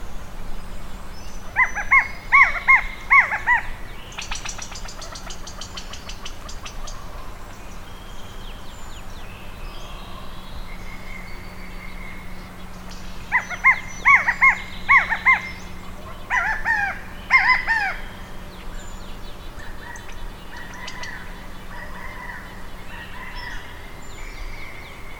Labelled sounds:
California Quail (Callipepla californica)